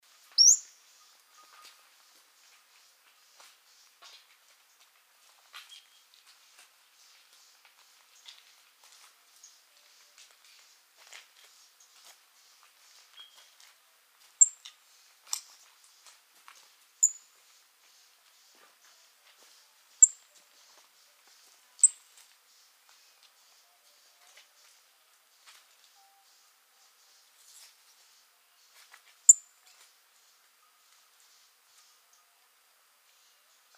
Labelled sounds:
Pacific-slope Flycatcher (Empidonax difficilis)
- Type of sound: call
- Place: Arroyo La Aduana, Álamos, Sonora, Mexico
- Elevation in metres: 700
- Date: 2014-12-16 08:40
- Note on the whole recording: second recording of individual No 1, giving mpn and, mostly, fpn; wintering; nominate presumed